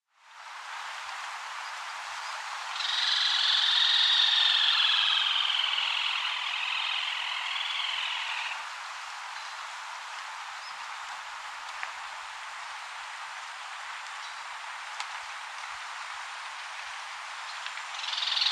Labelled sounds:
Rufous-sided Crake (Laterallus melanophaius)
- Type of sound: ID certainty 100%. (Archiv. tape 524 side A track 149 seq. A)